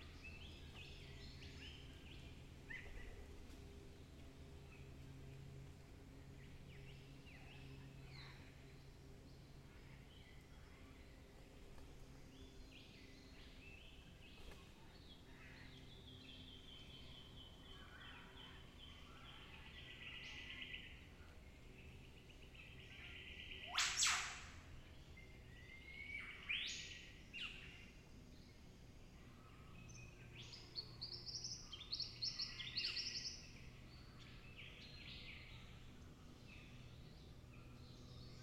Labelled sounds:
Eastern Whipbird (Psophodes olivaceus)